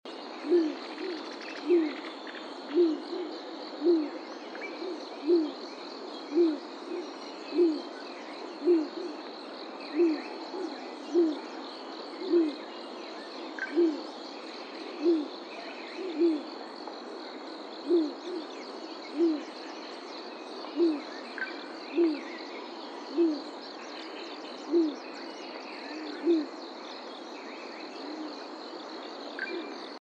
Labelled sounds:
Yellow-breasted Fruit Dove (Ptilinopus occipitalis)
- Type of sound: call
- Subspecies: incognitus
- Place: New Bataan, Compostela Valley, Davao Region, Philippines
- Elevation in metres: 1100
- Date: 2020-02-13 05:42